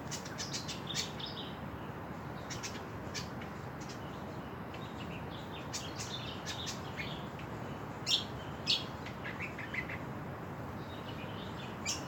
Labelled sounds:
Brown Honeyeater (Lichmera indistincta)
- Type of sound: song